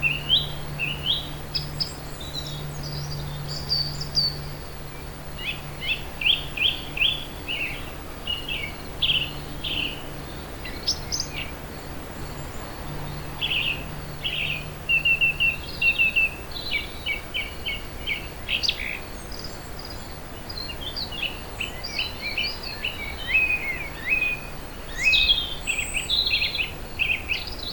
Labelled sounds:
Song Thrush (Turdus philomelos)
- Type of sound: dawn song